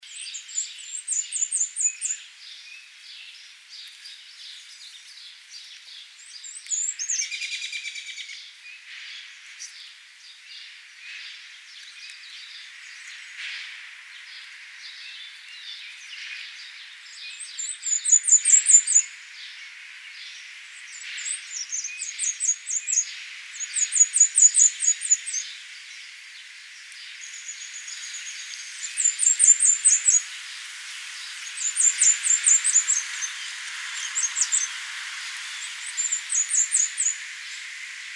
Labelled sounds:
Cape May Warbler (Setophaga tigrina)
- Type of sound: song
- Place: Garret Mountain Reservation, Passaic Co., NJ, United States
- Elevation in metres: 100
- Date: 2012-05-14 11:05
- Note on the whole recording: Natural song same male as in XC101863, perched about 12-15m up in red maple at edge of park and suburban neighborhood